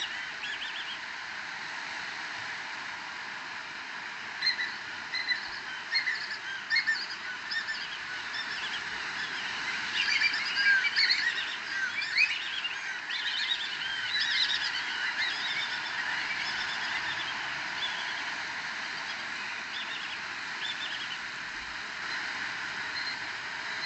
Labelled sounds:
Barolo Shearwater (Puffinus baroli)